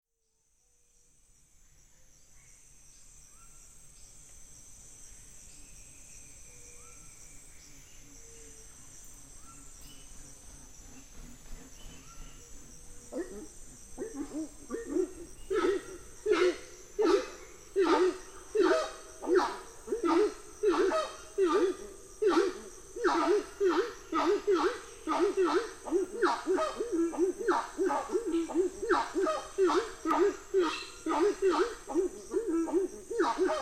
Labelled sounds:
Horned Screamer (Anhima cornuta)
- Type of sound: song
- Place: Cocha Torta, Cocha Cashu Research Station, Manu National Park, Peru
- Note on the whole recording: wingbeats heard as birds fly in and sing from directly overhead